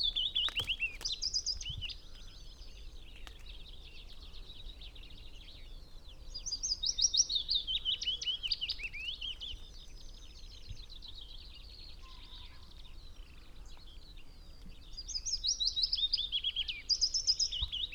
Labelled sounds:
Willow Warbler (Phylloscopus trochilus)
- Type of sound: song